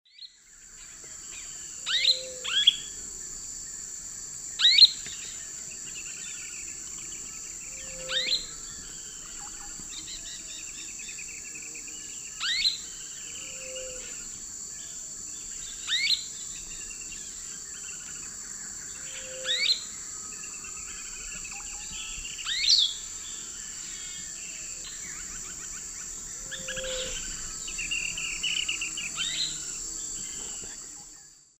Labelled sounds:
Mottle-backed Elaenia (Elaenia gigas)
- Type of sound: call, song
- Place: Orellana: river island at Añangu, Ecuador
- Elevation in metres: 220